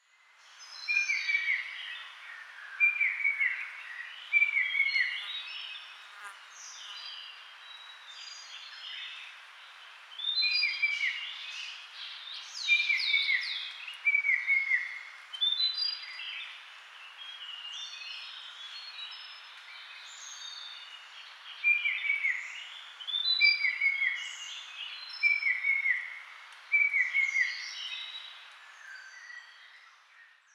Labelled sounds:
Banded Bay Cuckoo (Cacomantis sonneratii)
- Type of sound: song
- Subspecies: sonneratii
- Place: Nam Kat Yorla Pa (waterfall road), Oudomxay, Laos
- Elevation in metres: 900
- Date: 2023-04-02 09:30